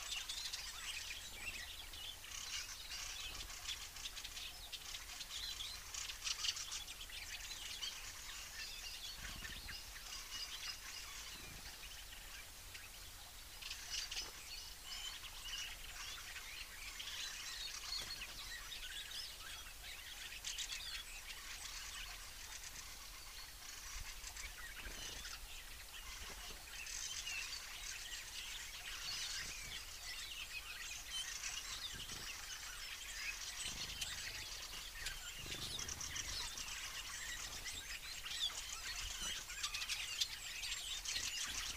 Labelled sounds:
Mistle Thrush (Turdus viscivorus)